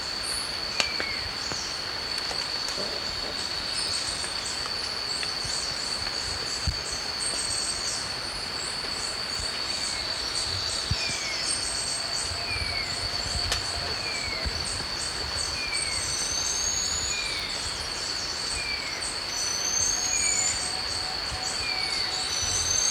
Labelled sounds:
Black-streaked Puffbird (Malacoptila fulvogularis)
- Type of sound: song